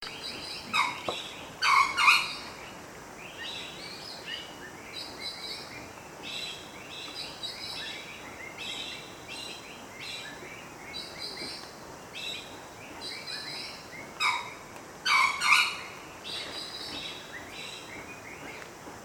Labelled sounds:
Sri Lanka Junglefowl (Gallus lafayettii)
- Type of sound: call
- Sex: male
- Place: Sinharaja Research Center, Sabaragamuwa Province, Sri Lanka
- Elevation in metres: 480
- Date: 2019-12-29 06:30
- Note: Advertising call of a male Sri Lanka Junglefowl